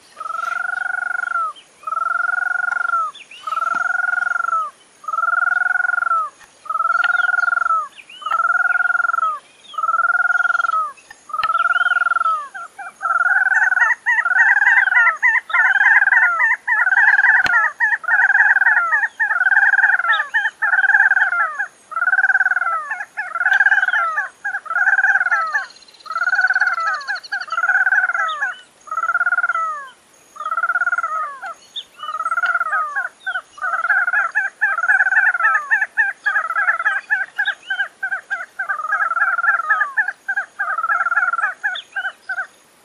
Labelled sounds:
Ash-throated Crake (Mustelirallus albicollis)
- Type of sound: song
- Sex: female, male
- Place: Santa Rita do Novo Destino, Goiás, Chácara Jayrson, Brazil
- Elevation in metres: 500
- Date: 2018-12-28 10:08